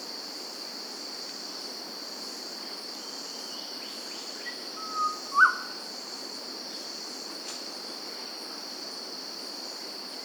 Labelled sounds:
Vogelkop Whistler (Pachycephala meyeri)
- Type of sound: song